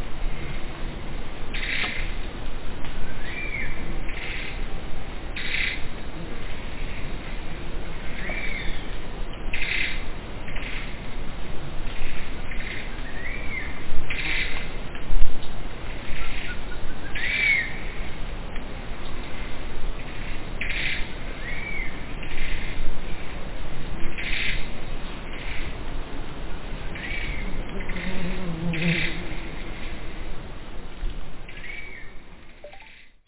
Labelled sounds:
Black Hawk-Eagle (Spizaetus tyrannus)
- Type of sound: song